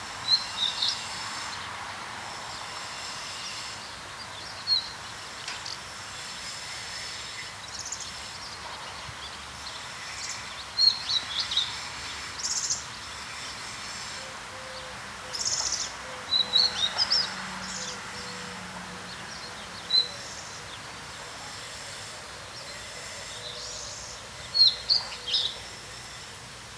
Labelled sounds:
Common Redstart (Phoenicurus phoenicurus)
- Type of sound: song